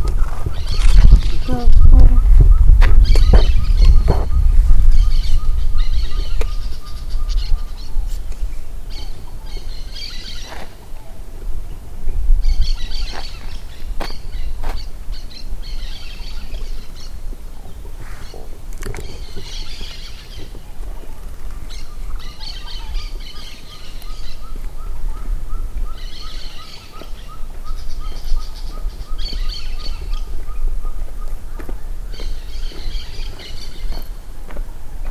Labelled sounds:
Ferruginous Pygmy Owl (Glaucidium brasilianum)
- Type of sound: song